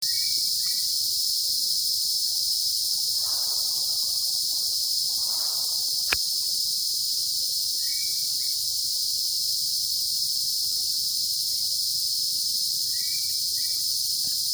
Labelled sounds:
Changeable Hawk-Eagle (Nisaetus cirrhatus)
- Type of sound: call
- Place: Puerto Galera, Oriental Mindoro, MIMAROPA, Philippines
- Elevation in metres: 40
- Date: 2016-10-09 07:30